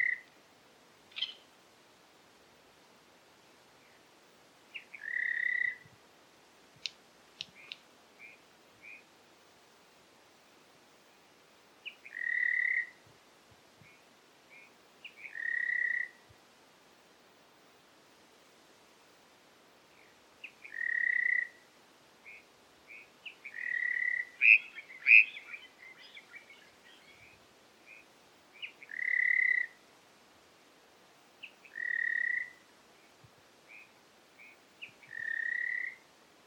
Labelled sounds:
Brubru (Nilaus afer)